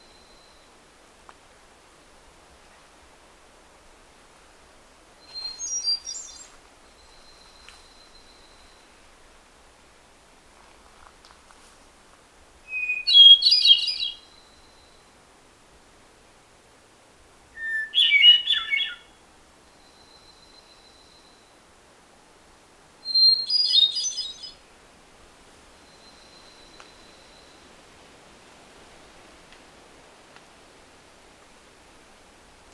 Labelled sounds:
Hermit Thrush (Catharus guttatus)
- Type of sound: song